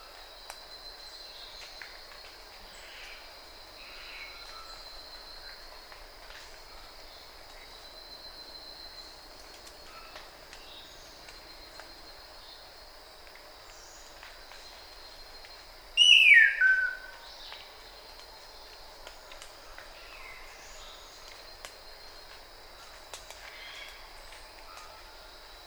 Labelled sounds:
Long-tailed Manakin (Chiroxiphia linearis)